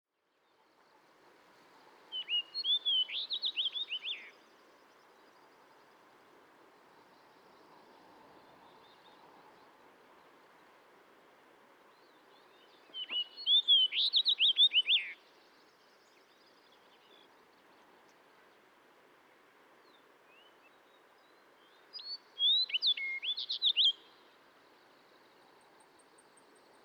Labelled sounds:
Red Fox Sparrow (Passerella iliaca)
- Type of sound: song
- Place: Council Road, Nome, Alaska, United States
- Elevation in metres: 20
- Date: 2017-06-08 12:21